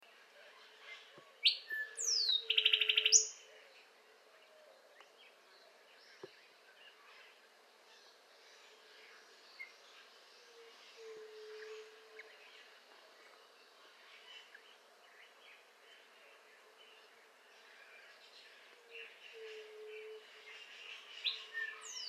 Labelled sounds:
Sinaloa Wren (Thryophilus sinaloa)
- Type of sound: song
- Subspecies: cinereus
- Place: Cañón Cieneguilla, Alamos, Sonora, MX, Mexico
- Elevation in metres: 400
- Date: 2019-07-25 08:13
- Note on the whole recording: singing from 5 m up in TDF, then from rocks on the ground